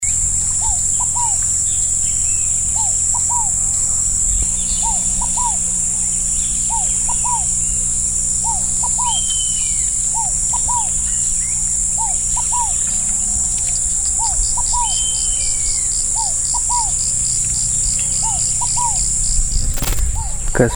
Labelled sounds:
Scaled Dove (Columbina squammata)
- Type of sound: song
- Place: Coloso, Sucre, Montes de Maria, Colombia
- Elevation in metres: 300
- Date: 2011-08-08 08:00